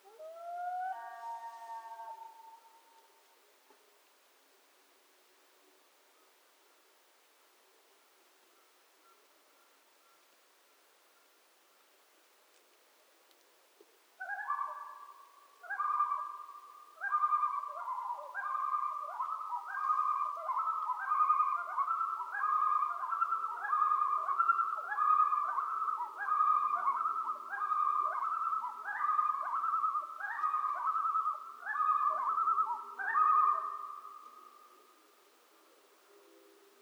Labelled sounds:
Common Loon (Gavia immer)